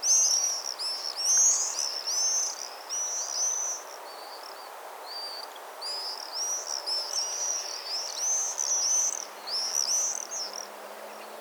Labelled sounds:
Common Swift (Apus apus)
- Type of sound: call